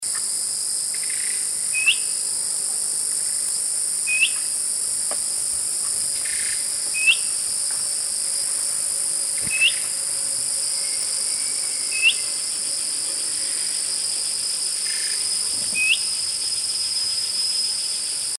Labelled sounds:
Slender-footed Tyrannulet (Zimmerius gracilipes)
- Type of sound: call
- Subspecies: gracilipes
- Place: Sucumbíos: 'Sacha Lodge', n bank Río Napo, Ecuador
- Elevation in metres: 230
- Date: 1996-01-29 06:35